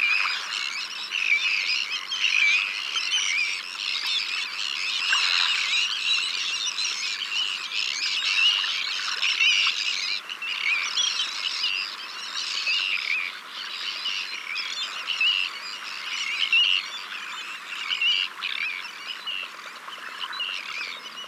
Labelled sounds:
Sandwich Tern (Thalasseus sandvicensis)
- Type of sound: flight call